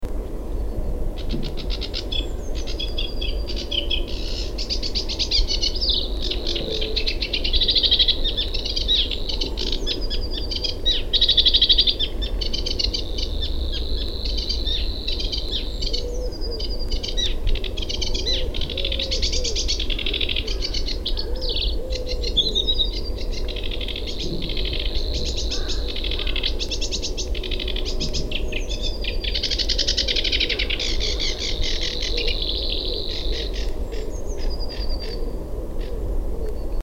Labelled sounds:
Sedge Warbler (Acrocephalus schoenobaenus)
- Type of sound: song
- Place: Årike fyris (near Uppsala), Uppsala, Uppsala län, Sweden
- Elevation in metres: 0
- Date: 2019-05-03 19:35